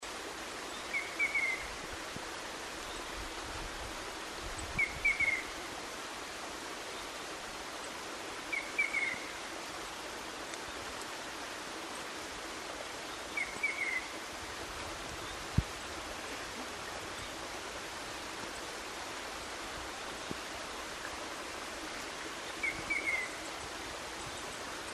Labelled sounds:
Equatorial Antpitta (Grallaria saturata)
- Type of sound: song
- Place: Bosque Protector Cooperativa Jima, Gualaquiza, Morona Santiago, Ecuador
- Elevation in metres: 3000
- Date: 2013-04-17 08:00